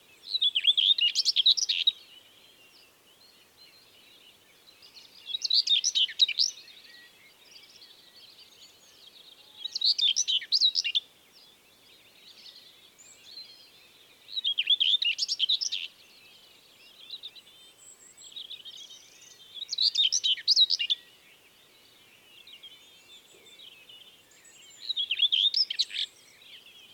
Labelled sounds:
Common Whitethroat (Curruca communis)
- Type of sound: song
- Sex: male
- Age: adult
- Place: Ireland, Cork, County Cork
- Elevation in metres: 260
- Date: 2020-06-01 05:00